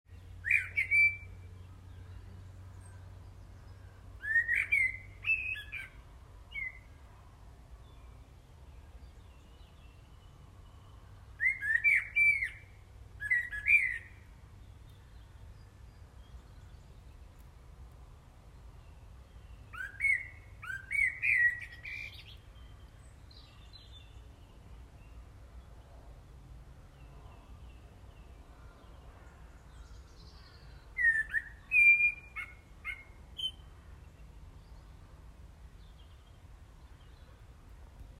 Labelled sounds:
Common Blackbird (Turdus merula)
- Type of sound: song
- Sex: male
- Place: Arrondissement de Bernay (near Sainte-Opportune-du-Bosc), Eure, Normandie, France
- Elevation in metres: 140
- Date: 2023-03-17 07:30